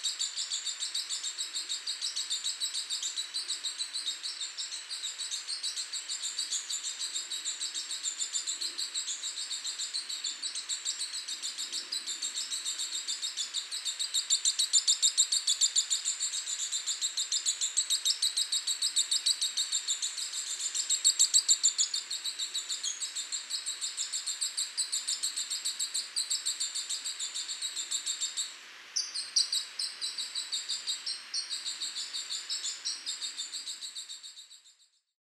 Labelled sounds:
Thorn-tailed Rayadito (Aphrastura spinicauda)
- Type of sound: call